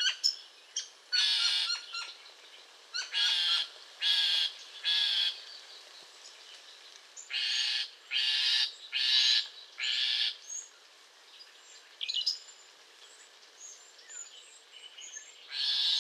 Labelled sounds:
Loggerhead Shrike (Lanius ludovicianus)
- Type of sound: call